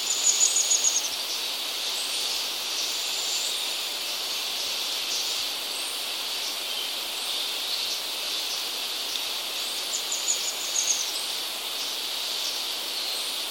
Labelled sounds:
Ash-browed Spinetail (Cranioleuca curtata)
- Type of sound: song